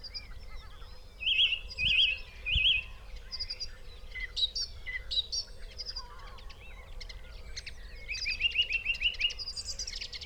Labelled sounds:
Song Thrush (Turdus philomelos)
- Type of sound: song